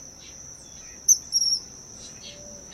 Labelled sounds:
Common Kingfisher (Alcedo atthis)
- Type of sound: call
- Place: Ludo--salinas e ribeira de São Lourenço (percurso norte), Portugal
- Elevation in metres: 0
- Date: 2022-08-26 09:30